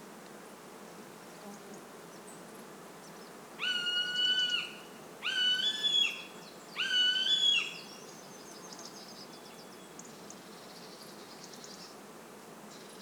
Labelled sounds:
Common Buzzard (Buteo buteo)
- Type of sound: begging call